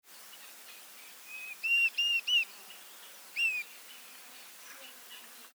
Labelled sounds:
Diederik Cuckoo (Chrysococcyx caprius)
- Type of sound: flight call
- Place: East part of Queen Elizabeth National Park, Uganda
- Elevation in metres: 950
- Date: 2015-03-04 08:00